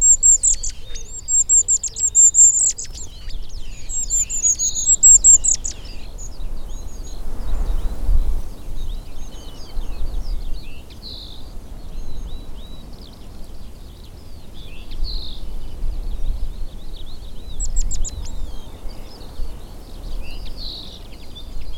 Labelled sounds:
Long-tailed Tit (Aegithalos caudatus)